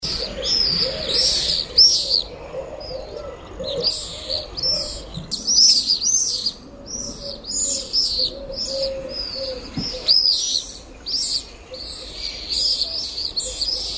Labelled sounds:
Pallid Swift (Apus pallidus)
- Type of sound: flight call
- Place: Amendolara (near Borgata Marina), Provincia di Cosenza, Calabria, Italy
- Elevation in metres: 10
- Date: 2017-07-29 15:15